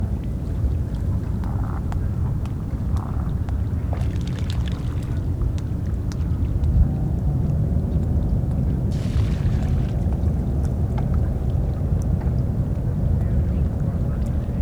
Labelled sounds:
Bufflehead (Bucephala albeola)
- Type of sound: call
- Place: Sandy Hook, Monmouth Co., NJ, United States
- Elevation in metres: 0
- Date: 2022-12-02 08:00